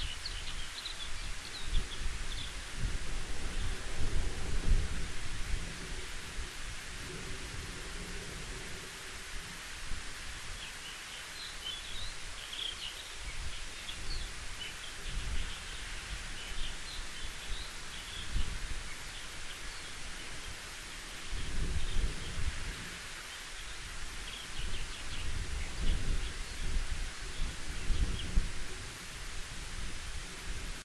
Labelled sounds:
Alpine Accentor (Prunella collaris)